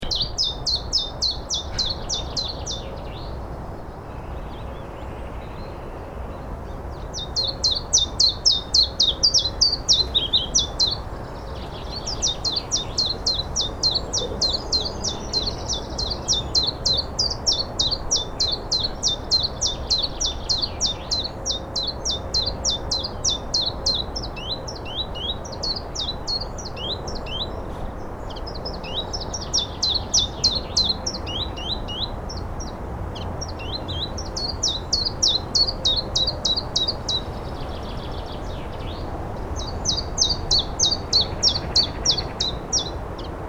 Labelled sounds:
Common Chiffchaff (Phylloscopus collybita)
- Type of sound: agitated call, call, song
- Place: Barton-upon-Humber, North Lincolnshire, England, United Kingdom
- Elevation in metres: 0
- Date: 2017-04-25 08:30
- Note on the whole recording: Bird responded to playback of song of Iberian Chiffchaff by flying to within 2m of observer and flicking wings and tail and calling; this bird had previously produced some Iberian type notes three weeks previously